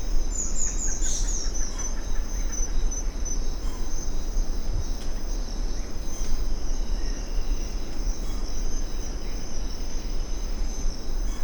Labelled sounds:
Stresemann's Bristlefront (Merulaxis stresemanni)
- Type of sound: call